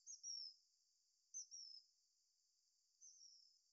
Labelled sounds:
Common Kingfisher (Alcedo atthis)
- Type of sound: flight call
- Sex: male
- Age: adult
- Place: Premià de Mar, Spain
- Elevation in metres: 0
- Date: 2020-01-13 08:30